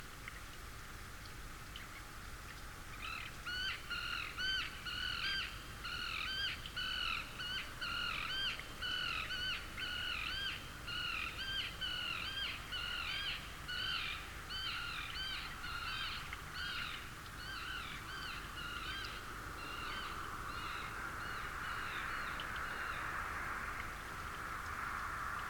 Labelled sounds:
Common Tern (Sterna hirundo)
- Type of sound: nocturnal flight call
- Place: Arrondissement d'Orléans (near Chécy), Loiret, Centre-Val de Loire, France
- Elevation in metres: 110
- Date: 2022-05-05 04:30